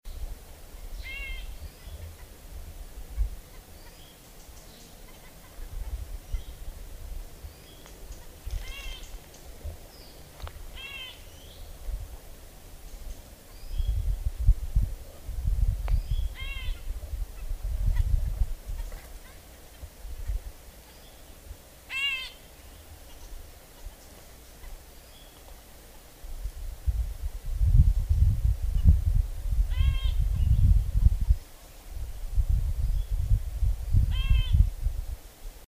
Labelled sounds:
Grey-eyed Bulbul (Iole propinqua)
- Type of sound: call
- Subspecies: propinqua
- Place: Salawin Wildlife Sanctuary, Tambon Sao Hin, Amphoe Mae Sariang, Chang Wat Mae Hong Son, Thailand
- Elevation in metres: 480
- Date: 2012-12-23 13:30